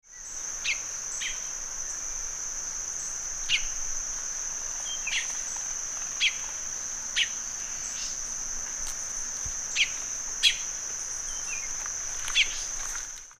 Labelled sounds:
Lemon-rumped Tanager (Ramphocelus icteronotus)
- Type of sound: call
- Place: Vía a las Cascadas, Mindo, Pichincha, Ecuador
- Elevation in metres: 1300
- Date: 2023-11-12 12:33